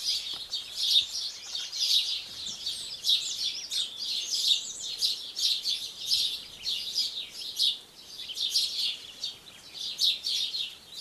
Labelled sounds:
House Sparrow (Passer domesticus)